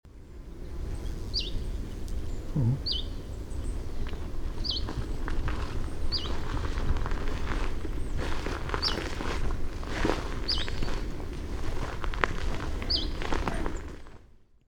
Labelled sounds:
Common Chiffchaff (Phylloscopus collybita)
- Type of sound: call
- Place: Älvkarleby Municipality, Uppsala County, Sweden
- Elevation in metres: 0
- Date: 2023-09-28 12:10